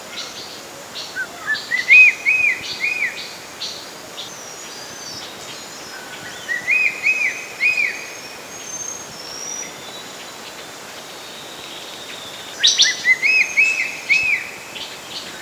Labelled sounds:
Crested Serpent Eagle (Spilornis cheela)
- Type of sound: flight call
- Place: Peninsular Malaysia (near Brinchang), Pahang, Malaysia
- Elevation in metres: 1600
- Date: 1984-07-28 09:40
- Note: One soaring over open forest on slope of Gunung Brinchang